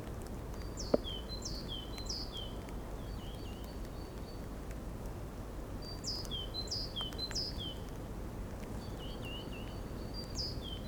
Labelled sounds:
Great Tit (Parus major)
- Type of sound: song